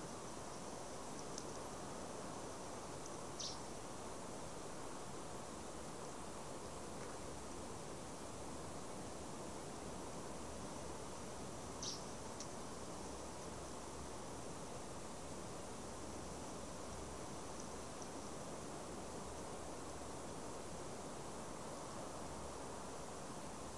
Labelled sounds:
Cetti's Warbler (Cettia cetti)
- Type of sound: song